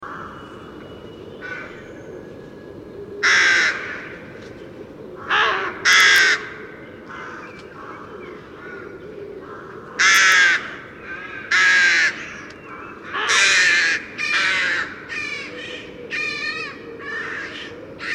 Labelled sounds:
Rook (Corvus frugilegus)
- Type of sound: begging call, flight call, song
- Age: adult, juvenile
- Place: Bellecombe - Gaite (near Lyon), Rhône, Auvergne-Rhône-Alpes, France
- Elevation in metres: 170
- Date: 2020-04-12 07:00
- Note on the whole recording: Adultes et jeunes au nid